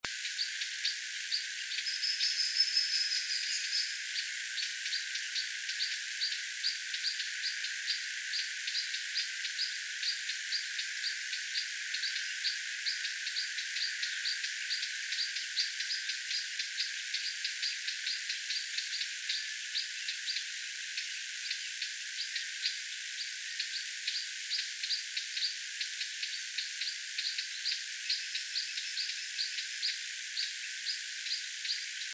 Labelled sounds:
European Pied Flycatcher (Ficedula hypoleuca)
- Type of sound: call
- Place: Tailly, Côte-d'Or, Bourgogne Franche-Comté, France
- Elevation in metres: 200
- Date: 2016-08-26 07:00